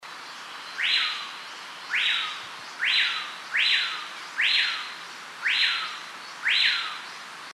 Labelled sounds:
Screaming Piha (Lipaugus vociferans)
- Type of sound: call
- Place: Estação Ecológica de Murici, Murici, Alagoas, Brazil
- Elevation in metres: 560
- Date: 2007-12-08 10:52
- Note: DCB 598-5b